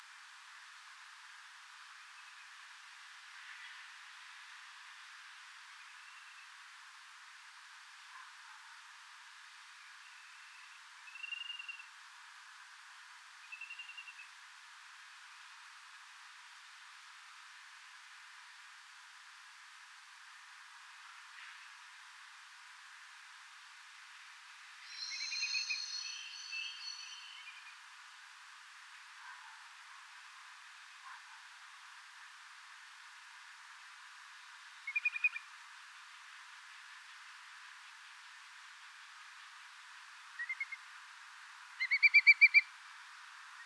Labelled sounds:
Eurasian Whimbrel (Numenius phaeopus)
- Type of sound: flight call, nocturnal flight call
- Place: Aljarafe (near Sanlúcar la Mayor), Sevilla, Andalucía, Spain
- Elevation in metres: 140
- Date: 2023-04-22 00:30